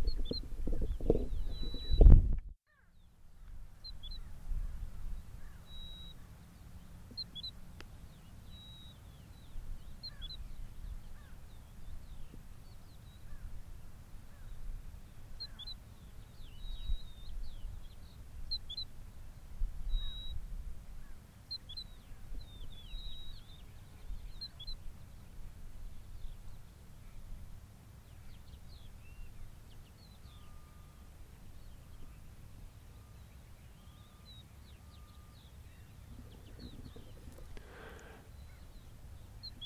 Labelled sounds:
Black-crowned Sparrow-Lark (Eremopterix nigriceps)
- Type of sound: song